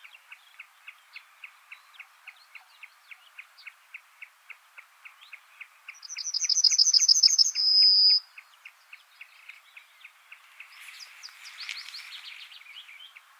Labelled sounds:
Yellowhammer (Emberiza citrinella)
- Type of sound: song